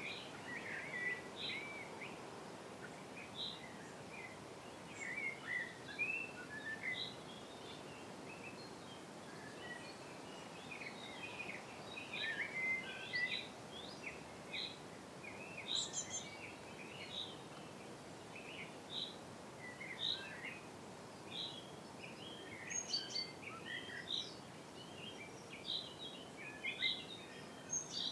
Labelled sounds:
Common Chaffinch (Fringilla coelebs)
- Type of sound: call